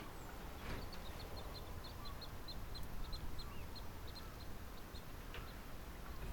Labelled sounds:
Little Stint (Calidris minuta)
- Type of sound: flight call
- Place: Chew Valley Lake, Bath and North East Somerset, England, United Kingdom
- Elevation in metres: 60
- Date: 2020-10-22 19:32
- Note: Unmodified recording on Olympus LS-P1. Recorded from Stratford Hide at Dusk. 4 Little Stint viewed